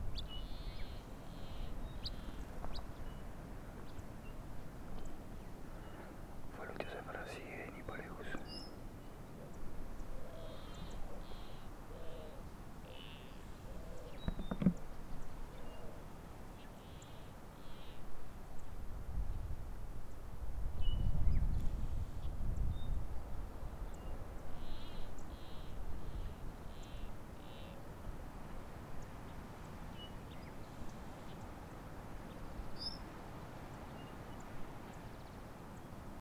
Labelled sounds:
White-winged Black Tyrant (Knipolegus aterrimus)
- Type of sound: song